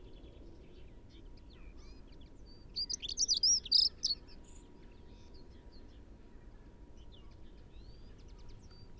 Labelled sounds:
Dunnock (Prunella modularis)
- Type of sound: song
- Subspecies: occidentalis
- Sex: male
- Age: adult
- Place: Ryedale District (near Helperthorpe), North Yorkshire, England, United Kingdom
- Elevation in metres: 90
- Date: 2022-03-09 07:26